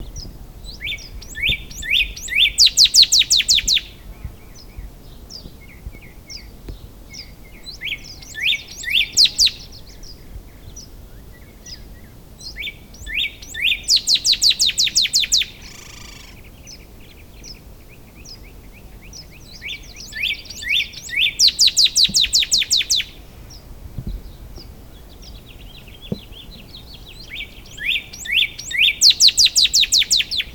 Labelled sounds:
Northern Cardinal (Cardinalis cardinalis)
- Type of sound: song
- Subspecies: superbus
- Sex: female, male
- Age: adult
- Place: Finisterra, Pima County, Arizona, United States
- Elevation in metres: 950
- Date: 2023-05-08 07:30
- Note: Trimmed and normalized. Female chatter call given at the end of the third song sequence